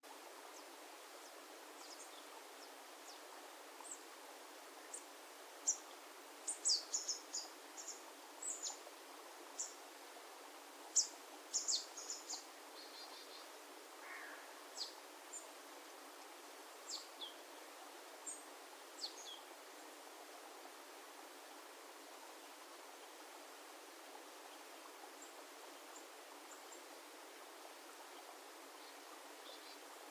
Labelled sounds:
Marsh Tit (Poecile palustris)
- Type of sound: call
- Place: Bobingen / Schwettinger -in Bayern, Germany
- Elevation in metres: 516
- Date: 2018-11-09